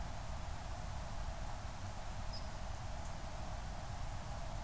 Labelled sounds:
Ortolan Bunting (Emberiza hortulana)
- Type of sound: nocturnal flight call
- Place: Cimetière du Père Lachaise, France
- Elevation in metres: 90
- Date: 2023-08-29 04:30